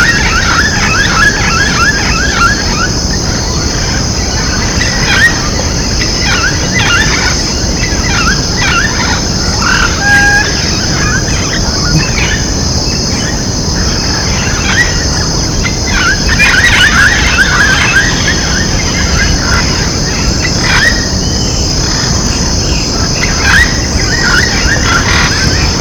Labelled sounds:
Red-tailed Amazon (Amazona brasiliensis)
- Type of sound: song